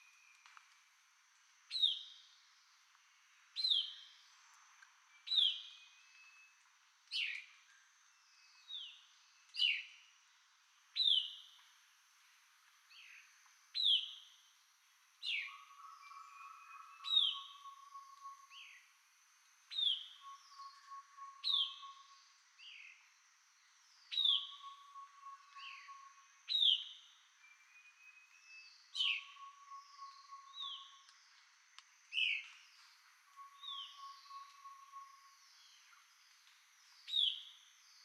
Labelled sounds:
Brown-chested Alethe (Chamaetylas poliocephala)
- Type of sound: song
- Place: Kamuzuku, Kasyoha-Kitomi Forest Reserve, Bushenyi, Western Region, Uganda
- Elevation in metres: 1300
- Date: 2013-04-03 09:00
- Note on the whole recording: Understory of mature secondary forest. There is a second alethe in the background. Mystery song starts at 0:15. Same individual as XC136280 and XC136286